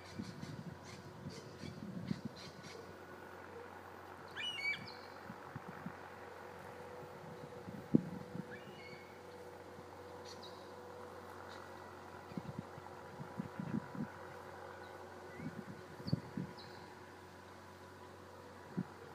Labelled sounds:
Red-capped Parrot (Purpureicephalus spurius)
- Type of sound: call